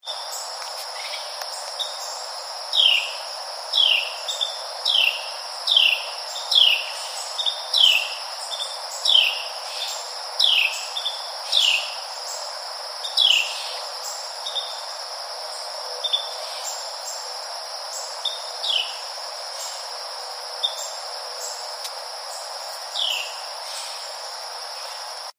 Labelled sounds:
Carolina Wren (Thryothorus ludovicianus)
- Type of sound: alarm call
- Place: Dover, Kent County, Delaware, United States
- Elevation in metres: 10
- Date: 2016-09-02 07:30